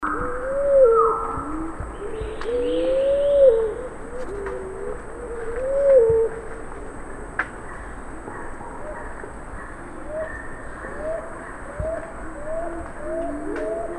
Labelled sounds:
Beautiful Fruit Dove (Ptilinopus pulchellus)
- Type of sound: song
- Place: Kwatu Lodge (clearing location), Ketu River (Elevala River tributary), Western Province, Papua New Guinea
- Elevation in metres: 40
- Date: 2015-07-24 16:06
- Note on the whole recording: Almost certainly same bird as XC268363, and same as XC268365 - this bird giving two song types